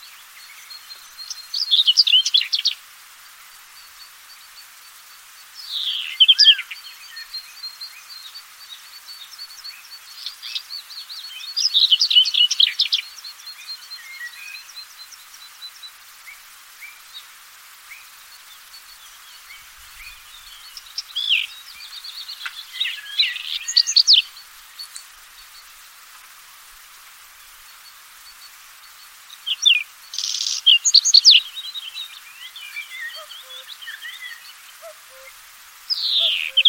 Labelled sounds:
Whinchat (Saxicola rubetra)
- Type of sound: song